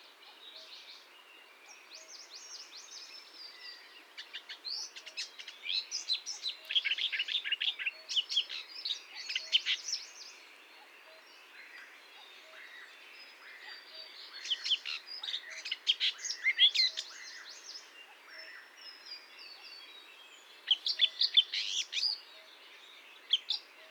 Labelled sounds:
Blunt-winged Warbler (Acrocephalus concinens)